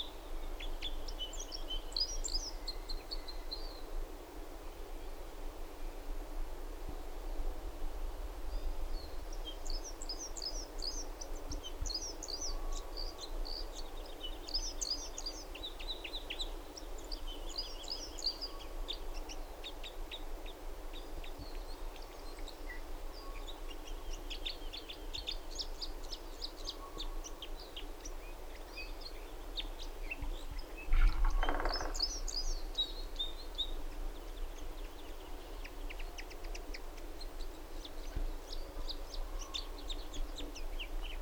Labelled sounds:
Red Crossbill (Loxia curvirostra)